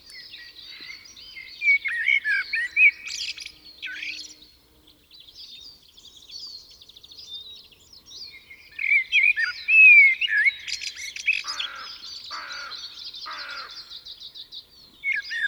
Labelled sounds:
Common Blackbird (Turdus merula)
- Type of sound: song